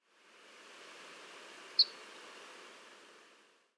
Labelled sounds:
Ortolan Bunting (Emberiza hortulana)
- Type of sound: nocturnal flight call
- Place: Bardanac (near Pessac), Gironde, Nouvelle-Aquitaine, France
- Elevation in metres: 30
- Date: 2022-09-05 05:00